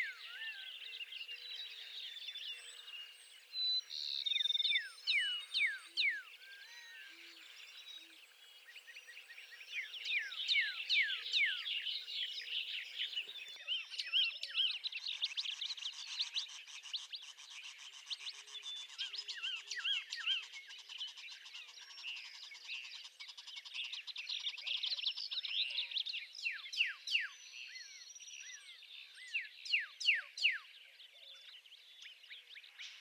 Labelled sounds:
Pyrrhuloxia (Cardinalis sinuatus)
- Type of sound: song